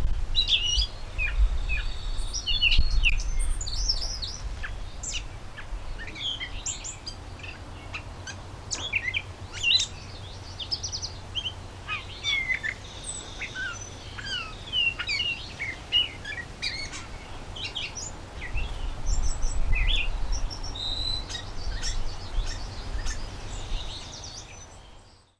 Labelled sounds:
Grey Catbird (Dumetella carolinensis)
- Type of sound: song